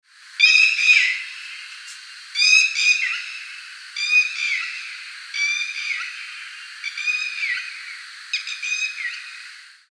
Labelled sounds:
Red-wattled Lapwing (Vanellus indicus)
- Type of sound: call
- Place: Bangaluru, Karnataka, India
- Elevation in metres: 920
- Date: 2007-01-04